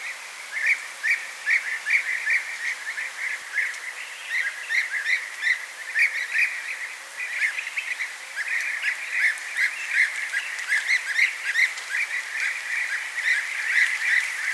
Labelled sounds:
European Bee-eater (Merops apiaster)
- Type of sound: flight call
- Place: Montpellier, Hérault, Languedoc-Roussillon, France
- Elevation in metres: 60
- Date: 2015-08-04 09:21
- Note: The sound of at least 50 European Bee-eaters flying high above Le Lez River. It was raining, so the recording is "noisy."